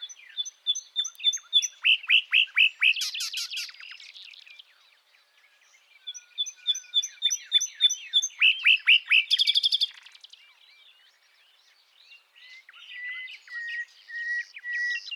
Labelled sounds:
Common Nightingale (Luscinia megarhynchos)
- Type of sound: song